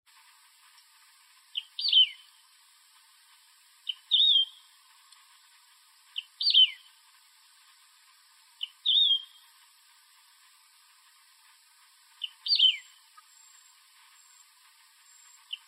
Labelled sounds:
Wedge-tailed Grass Finch (Emberizoides herbicola)
- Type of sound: song
- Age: adult
- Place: Ilha do Lisboa, Mundaú Lagoon, Maceió, Alagoas, Brazil
- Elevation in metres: 0
- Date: 2021-05-05 08:00